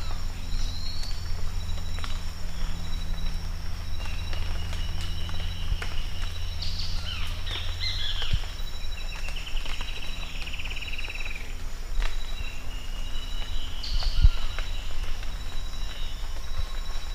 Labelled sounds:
Dusky-chested Flycatcher (Myiozetetes luteiventris)
- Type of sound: song